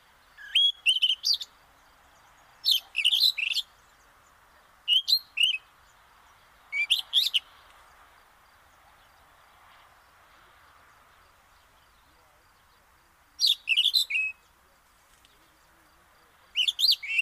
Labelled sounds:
Rufous-tailed Scrub Robin (Cercotrichas galactotes)
- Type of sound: song